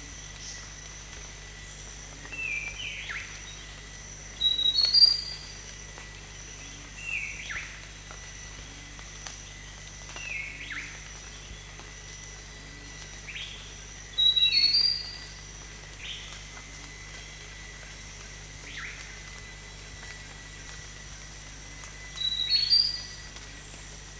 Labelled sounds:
Yellow-bellied Warbler (Abroscopus superciliaris)
- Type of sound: song